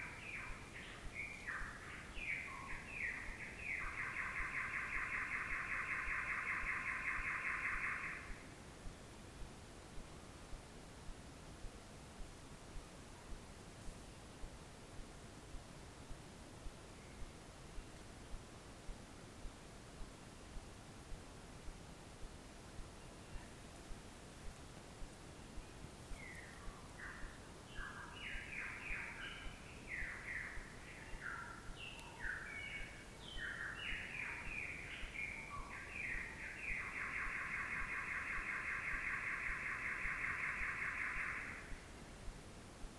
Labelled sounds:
Superb Lyrebird (Menura novaehollandiae)